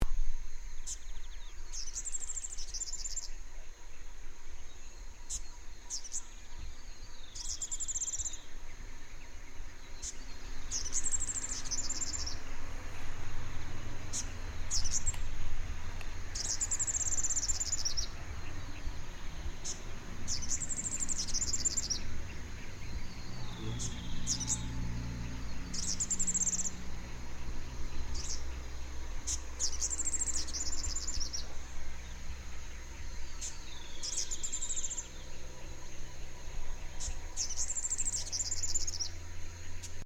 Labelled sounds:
Northern Double-collared Sunbird (Cinnyris reichenowi)
- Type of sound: call, song
- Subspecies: preussi
- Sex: male
- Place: BBPP Field Station, Moka, Bioko Sur, Equatorial Guinea
- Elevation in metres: 1400
- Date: 2014-12-22 07:30
- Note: Bird was singing in a rural garden on the edge of secondary forest and agricultural land. Recorded from less than ten meters away. Not all background species identified due to car noise